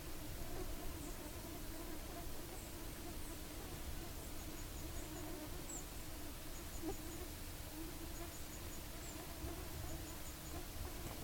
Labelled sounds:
Campina Thrush (Turdus arthuri)